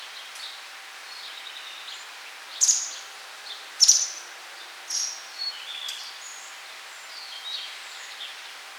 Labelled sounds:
White Wagtail (Motacilla alba)
- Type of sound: flight call
- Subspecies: baicalensis
- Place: Irkutsk, Gorod Irkutsk, Irkutskaya oblast', Russian Federation
- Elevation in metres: 440
- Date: 2019-06-16 18:00